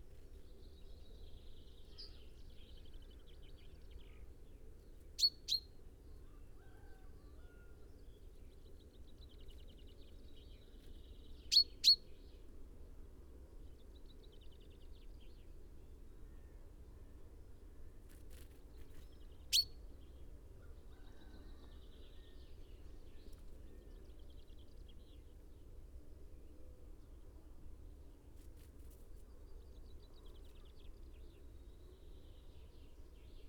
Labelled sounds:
Common Chaffinch (Fringilla coelebs)
- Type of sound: call